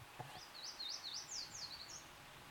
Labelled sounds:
American Yellow Warbler (Setophaga aestiva)
- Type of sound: aberrant, song
- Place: Québec, Communauté-Urbaine-de-Québec, Québec, Canada
- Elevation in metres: 0
- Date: 2020-06-13 11:00